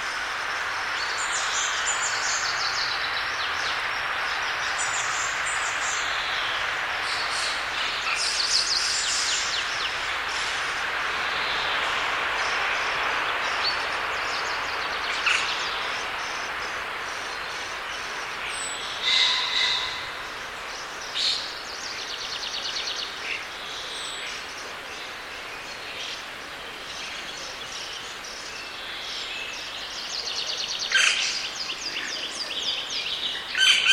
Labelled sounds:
Black Woodpecker (Dryocopus martius)
- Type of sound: song